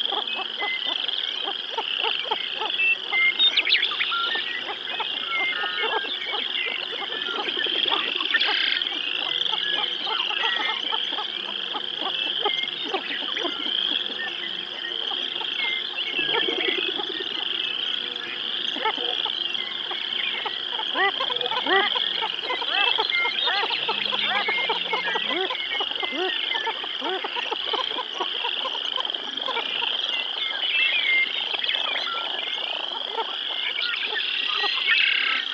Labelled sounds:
Wilson's Phalarope (Phalaropus tricolor)